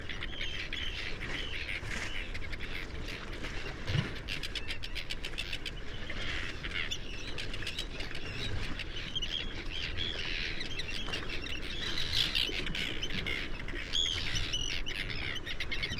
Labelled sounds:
Arctic Tern (Sterna paradisaea)
- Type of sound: call
- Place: Landsort, Sweden
- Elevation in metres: 2
- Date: 2012-05-05
- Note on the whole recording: Class from small breeding colony